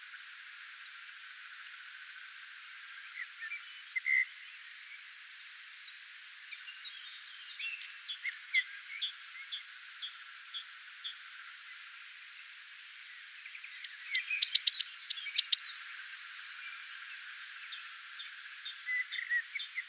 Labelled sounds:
Great Tit (Parus major)
- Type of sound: call